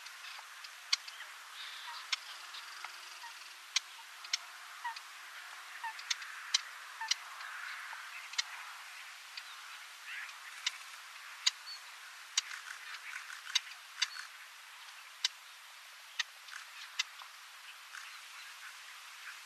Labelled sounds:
Eastern Olivaceous Warbler (Iduna pallida)
- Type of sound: call